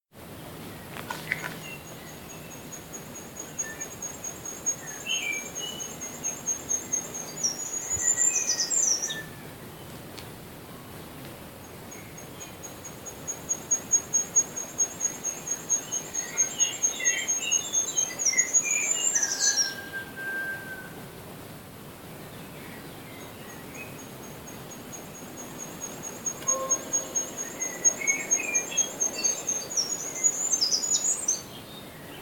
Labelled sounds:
Goldcrest (Regulus regulus)
- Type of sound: song
- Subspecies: inermis
- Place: Fajã Grande, Flores, Açores, Portugal
- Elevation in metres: 20
- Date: 2016-07-06 17:30